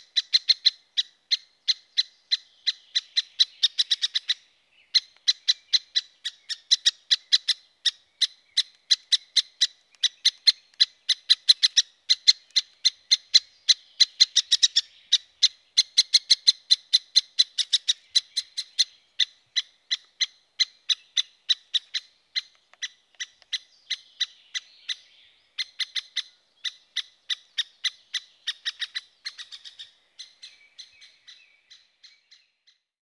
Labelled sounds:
Lesser Spotted Woodpecker (Dryobates minor)
- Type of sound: alarm call